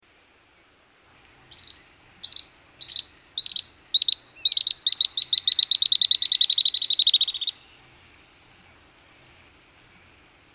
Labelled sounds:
White-chinned Thistletail (Asthenes fuliginosa)
- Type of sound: song
- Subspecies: fuliginosa
- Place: Papallacta Pass, Napo, Ecuador
- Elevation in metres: 4100
- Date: 2010-06-30 11:25
- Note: natural vocalization; bird singing while perched on top of a large bush in wet, brushy paramo